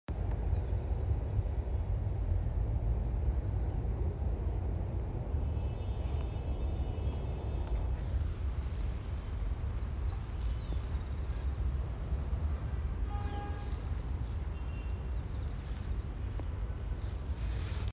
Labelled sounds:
Sparkling Violetear (Colibri coruscans)
- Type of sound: call
- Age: adult
- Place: AV. Agoberto Mejia - Cl 38 Sur (near Bogotá), Bogotá, Colombia
- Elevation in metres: 2500
- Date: 2021-07-22 07:30